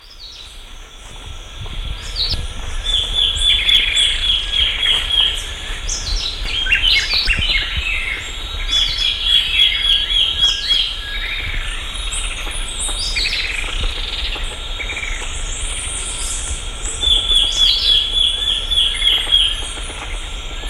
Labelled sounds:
Zeledon's Antbird (Percnostola zeledoni)
- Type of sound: song
- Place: Darien Cana 600 -, Panama
- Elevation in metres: 1700
- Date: 1995-04-15 10:00